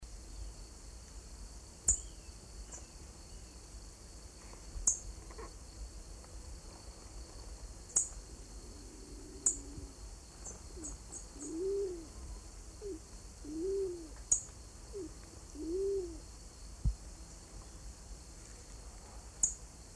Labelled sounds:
Slate-throated Whitestart (Myioborus miniatus)
- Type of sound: call
- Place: Reserva La Serrana (Vereda La Serrana), Anori, Antioquia, Colombia
- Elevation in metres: 1800
- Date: 2000-06-05 16:00